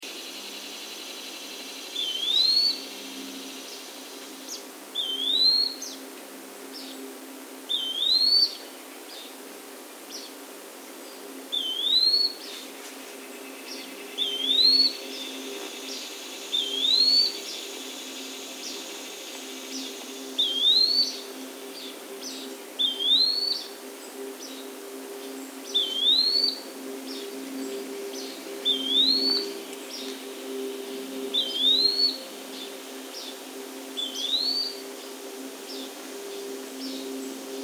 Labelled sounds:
Eastern Wood Pewee (Contopus virens)
- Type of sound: song
- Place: Nacogdoches, Nacogdoches County, Texas, United States
- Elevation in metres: 60
- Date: 2018-07-20 16:16